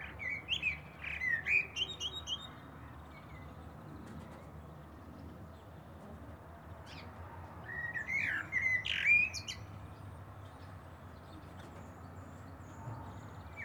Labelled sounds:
Common Blackbird (Turdus merula)
- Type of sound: song